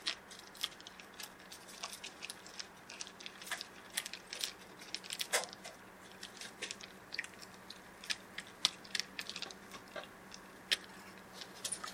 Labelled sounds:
Hooded Crow (Corvus cornix)